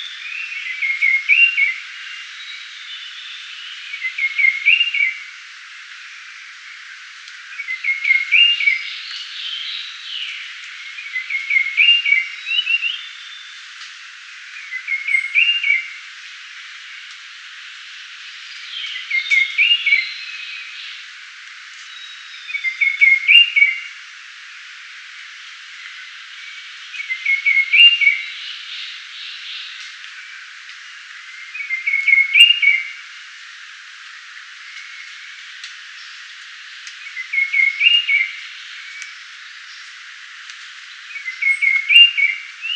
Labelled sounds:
Dapple-throat (Arcanator orostruthus)
- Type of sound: song